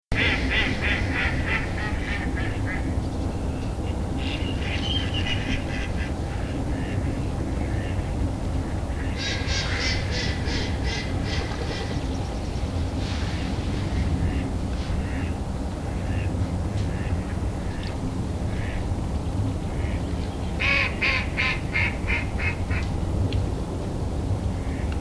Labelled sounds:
Mallard (Anas platyrhynchos)
- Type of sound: call
- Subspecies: platyrhynchos
- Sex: female, male
- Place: Le Teich, Gironde, Aquitaine, France
- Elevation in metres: 0
- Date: 2013-11-28 12:00
- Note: A group of Mallards was foraging in a lagoon, close to a mixed-flock species including various gulls and shorebirds